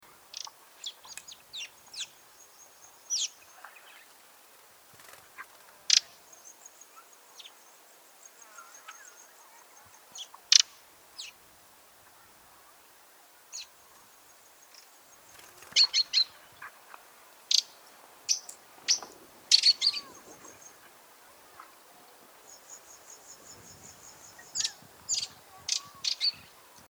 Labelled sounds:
Somali Crombec (Sylvietta isabellina)
- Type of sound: call, song
- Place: Filtu area, Oromia, Ethiopia
- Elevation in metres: 1400
- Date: 2015-12-18